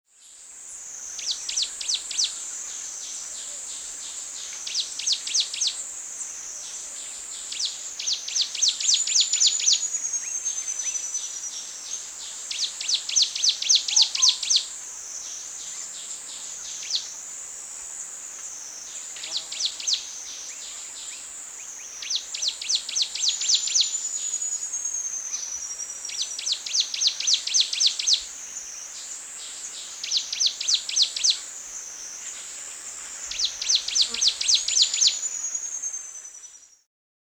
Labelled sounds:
Rufescent Prinia (Prinia rufescens)
- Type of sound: song
- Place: Cat Tien National Park, Cochinchina, Vietnam
- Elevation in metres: 370